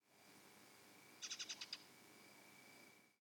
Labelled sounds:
Ring Ouzel (Turdus torquatus)
- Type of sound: nocturnal flight call
- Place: El Baix Camp (near Riudecols), Tarragona, Catalunya, Spain
- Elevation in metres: 320
- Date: 2021-10-08 04:00